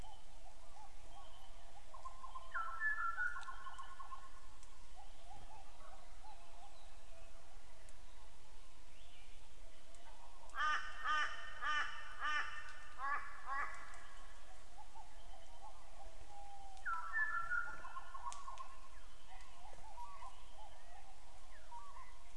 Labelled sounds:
Pied Butcherbird (Cracticus nigrogularis)
- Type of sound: song
- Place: K08, Kakadu, West Arnhem Shire, Northern Territory, Australia
- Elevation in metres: 40
- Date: 2018-05-01 06:50
- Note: Possibly Silver-backed Butcherbird, struggling to work out how they differ